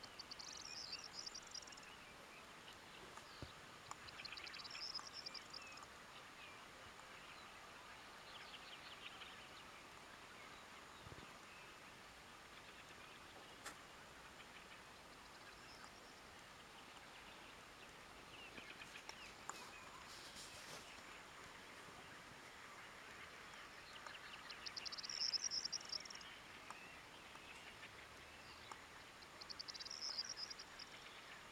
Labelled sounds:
Corn Bunting (Emberiza calandra)
- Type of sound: song